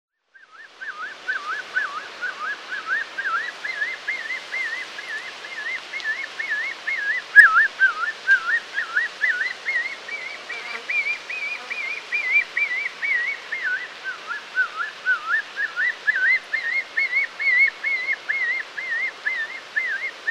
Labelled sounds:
Crowned Eagle (Stephanoaetus coronatus)
- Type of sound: song
- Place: Escarpment road, Northern Province, Zambia
- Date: 2016-09-15 09:00